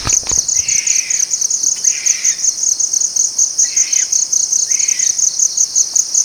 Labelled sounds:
Eastern Barn Owl (Tyto javanica)
- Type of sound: song
- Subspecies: delicatula
- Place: Mt Taur, ROmang Island, Maluku Barat Daya, Maluku, Indonesia
- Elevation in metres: 350
- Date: 2010-10-30 19:30
- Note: Lots of crickets